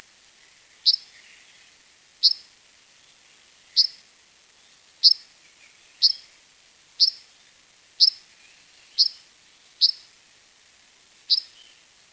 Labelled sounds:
Scarlet-tufted Sunbird (Nectarinia johnstoni)
- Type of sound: call
- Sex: female
- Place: TANZANIA: Njombe Region; Makete District, Mpanga-Kipengere Game Reserve, Tanzania
- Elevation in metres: 2600
- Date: 2016-09-29 08:00
- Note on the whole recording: Given while foraging on a Protea flower